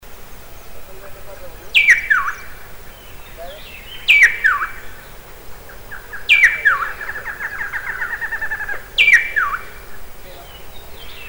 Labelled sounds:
Rosy Thrush-tanager (Rhodinocichla rosea)
- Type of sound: song
- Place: Veredas Cayapal/Buenavista/Anatoli (Puerto Lleras-Cachipay), La Mesa, Cundinamarca, Colombia
- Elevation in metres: 1650
- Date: 2000-05-31